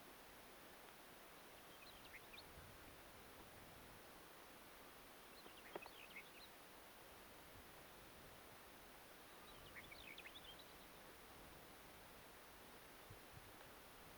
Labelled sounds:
White-crowned Wheatear (Oenanthe leucopyga)
- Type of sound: song